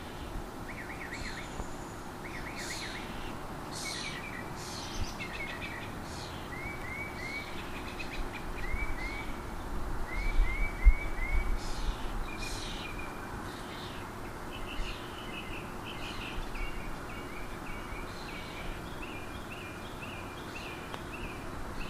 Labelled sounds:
Northern Mockingbird (Mimus polyglottos)
- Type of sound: song